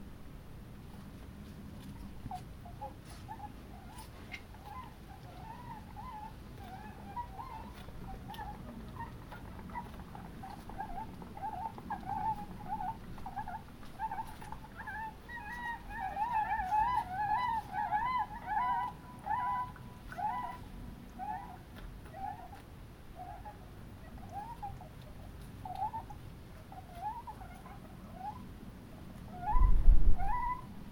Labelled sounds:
Tundra Swan (Cygnus columbianus)
- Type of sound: flight call
- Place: Radonvilliers, Aube, Grand Est, France
- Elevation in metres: 140
- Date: 2019-01-06 13:00